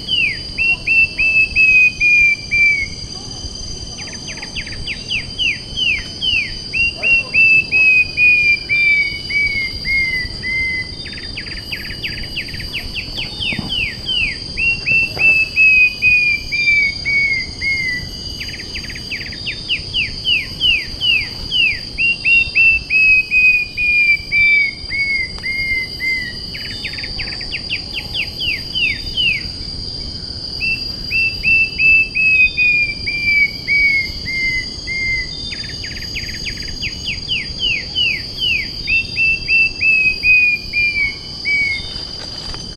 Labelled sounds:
Short-tailed Babbler (Pellorneum malaccense)
- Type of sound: song